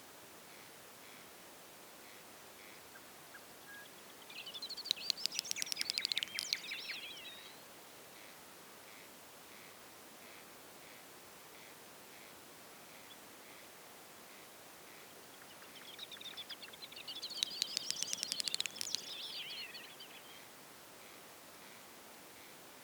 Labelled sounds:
Great Snipe (Gallinago media)
- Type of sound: song